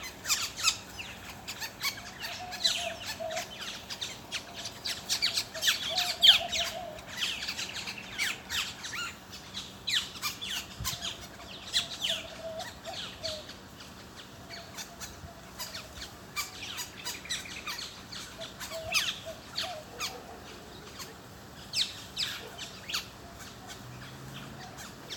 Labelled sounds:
Australasian Figbird (Sphecotheres vieilloti)
- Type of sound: song